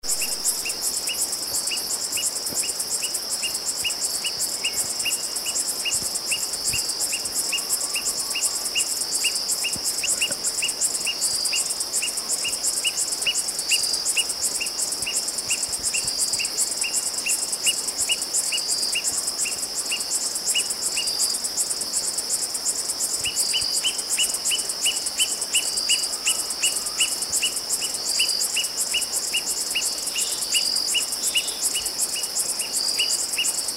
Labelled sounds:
Olivaceous Woodcreeper (Sittasomus griseicapillus)
- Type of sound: call
- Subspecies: griseicapillus
- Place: Calilegua National Park, Jujuy, Argentina
- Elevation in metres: 900
- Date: 2009-03-13
- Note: In the afternoon when all the cicadas came out